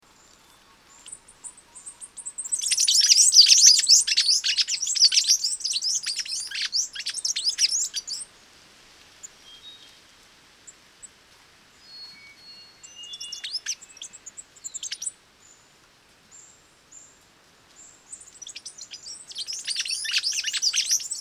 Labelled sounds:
Yellow-green Brushfinch (Atlapetes luteoviridis)
- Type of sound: song
- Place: Cerro Colorado, Comarca Ngobe-Bugle (formerly Chiriqui province), Panama
- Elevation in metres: 1600
- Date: 2013-03-13 10:20
- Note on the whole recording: Song from a pair of birds in response to playback. While singing the birds were perched near the top of tall trees in otherwise fairly stunted forest near a ridge top